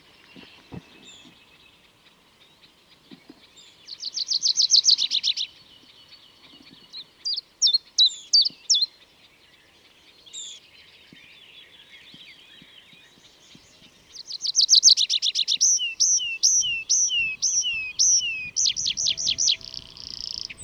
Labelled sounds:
Tree Pipit (Anthus trivialis)
- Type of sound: call, call from a perch then flight song, song
- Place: Moisson, Yvelines, Île-de-France, France
- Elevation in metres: 30
- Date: 2018-05-01 08:00
- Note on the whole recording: call from a perch then flight song